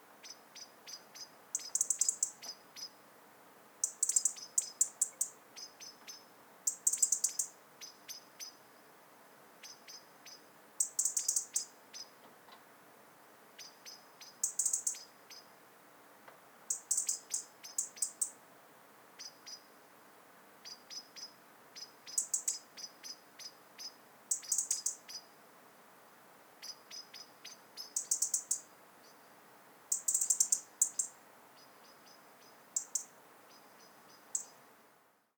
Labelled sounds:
European Robin (Erithacus rubecula)
- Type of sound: call